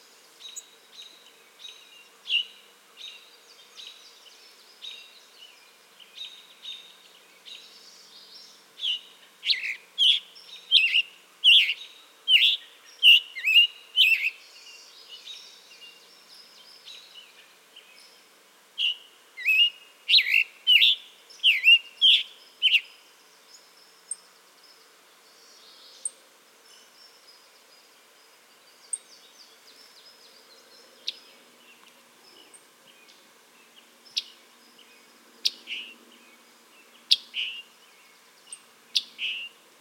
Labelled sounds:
Scarlet Tanager (Piranga olivacea)